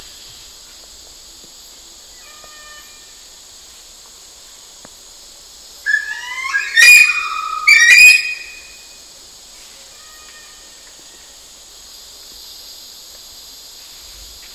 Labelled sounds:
Dusky Megapode (Megapodius freycinet)
- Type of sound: song
- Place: Buli Road, East Halmahera, North Maluku, Indonesia
- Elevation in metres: 550
- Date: 2015-09-30 16:30